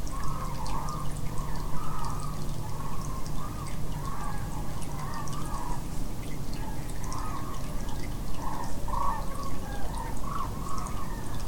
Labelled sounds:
Common Crane (Grus grus)